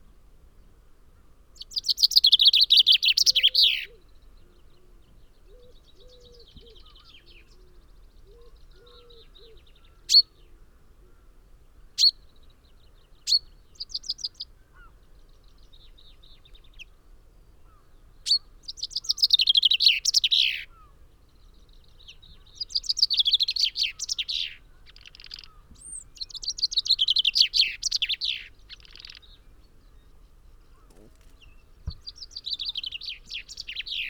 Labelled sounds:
Common Chaffinch (Fringilla coelebs)